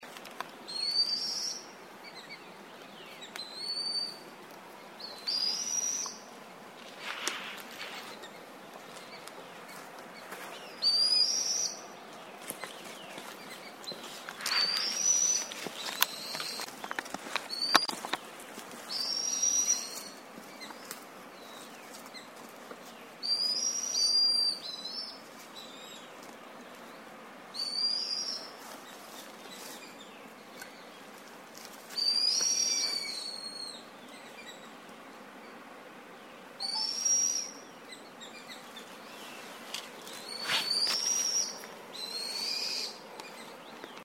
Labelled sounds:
Rufous-crowned Laughingthrush (Pterorhinus ruficeps)
- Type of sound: call
- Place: Lalashan, Taoyuan County, Taiwan
- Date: 2012-04-17
- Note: calls of a flock